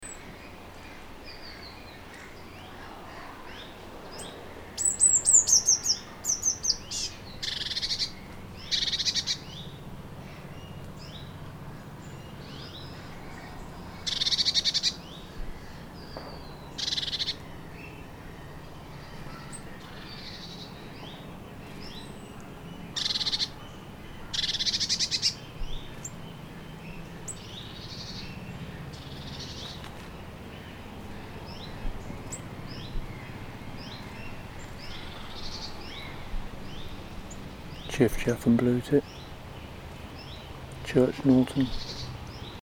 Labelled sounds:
Eurasian Blue Tit (Cyanistes caeruleus)
- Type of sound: call
- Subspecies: obscurus
- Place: Pagham Harbour, nr Church Norton, West Sussex, England, United Kingdom
- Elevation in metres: 0
- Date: 2015-06-28 10:55